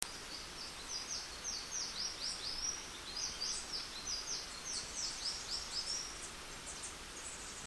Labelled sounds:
Golden-fronted Whitestart (Myioborus ornatus)
- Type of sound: song
- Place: La Aurora, Galan, Yariguies, Santander, Colombia
- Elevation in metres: 2700